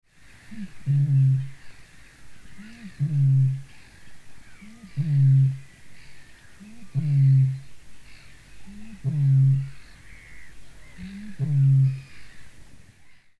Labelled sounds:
Eurasian Bittern (Botaurus stellaris)
- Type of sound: song
- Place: Hornborgasjön, Västra Götaland, Sweden
- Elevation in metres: 120
- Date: 1971-06-04 00:00